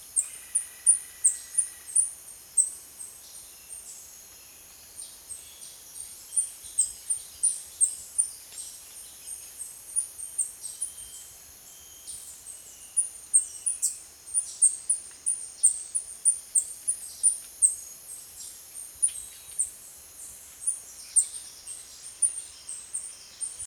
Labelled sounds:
Tooth-billed Hummingbird (Androdon aequatorialis)
- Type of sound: song